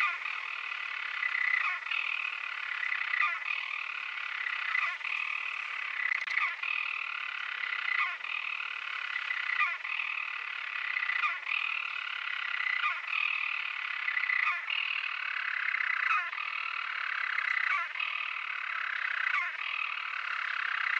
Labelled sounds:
European Storm Petrel (Hydrobates pelagicus)